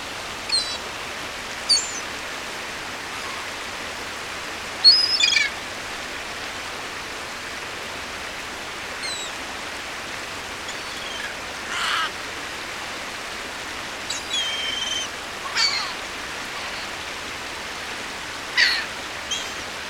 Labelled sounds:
Ring-billed Gull (Larus delawarensis)
- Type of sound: call